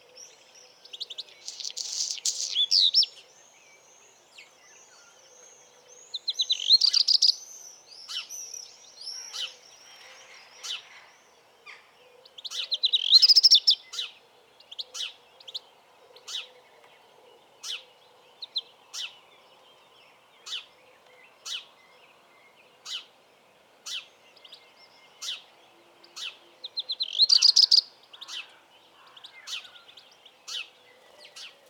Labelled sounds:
Common Redstart (Phoenicurus phoenicurus)
- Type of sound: song